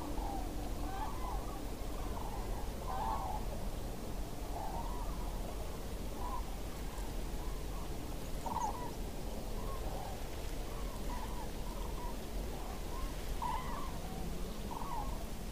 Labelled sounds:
Common Crane (Grus grus)
- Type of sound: flight call